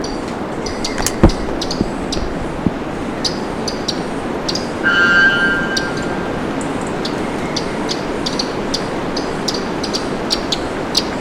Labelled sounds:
Roraiman Warbler (Myiothlypis roraimae)
- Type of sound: call
- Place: Caracaraí, Roraima, Brazil
- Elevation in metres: 1000
- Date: 2016-02-02 07:00